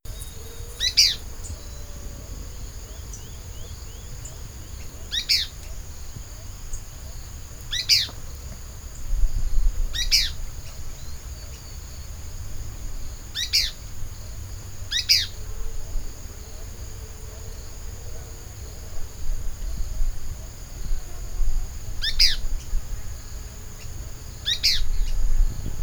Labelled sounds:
Pale-breasted Spinetail (Synallaxis albescens)
- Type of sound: song
- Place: Finca Bayano (La Jagua Marsh), Panama
- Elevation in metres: 0
- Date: 2018-02-11 07:22